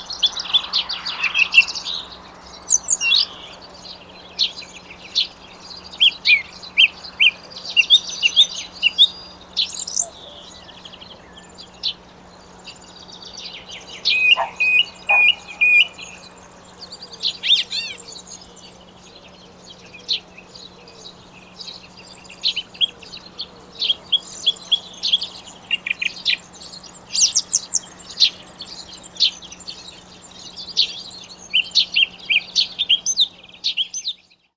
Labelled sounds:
Song Thrush (Turdus philomelos)
- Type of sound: song